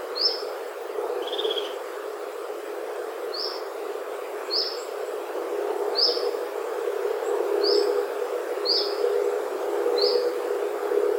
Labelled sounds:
Common Chiffchaff (Phylloscopus collybita)
- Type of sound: call